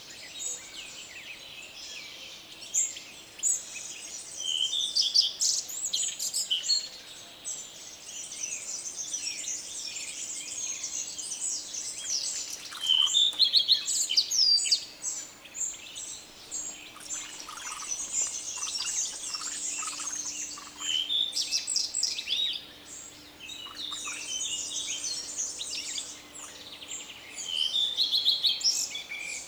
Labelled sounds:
Common Redstart (Phoenicurus phoenicurus)
- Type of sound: song